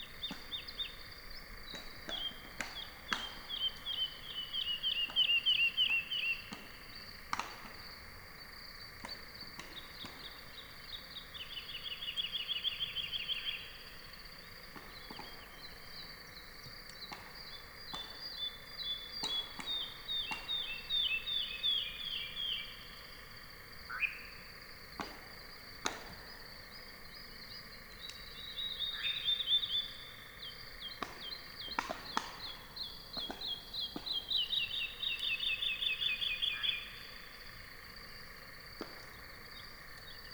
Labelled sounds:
European Nightjar (Caprimulgus europaeus)